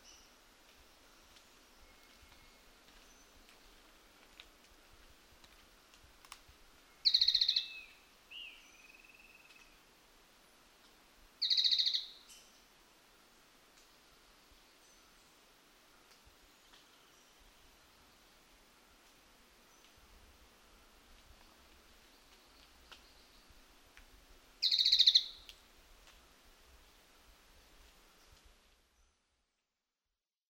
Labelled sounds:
Silvery-fronted Tapaculo (Scytalopus argentifrons)
- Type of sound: call